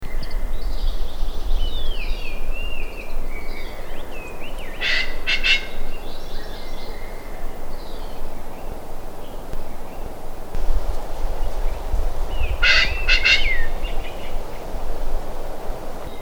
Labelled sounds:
Lady Amherst's Pheasant (Chrysolophus amherstiae)
- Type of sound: call
- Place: Hills west of Shuhe, near Lijiang, Yunnan, China
- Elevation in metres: 2500
- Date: 2012-06-08 08:00
- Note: Two calls from two cuts spliced together - the bird was only giving a call every 3-5 minutes. In fairly dense understorey patches in pine forest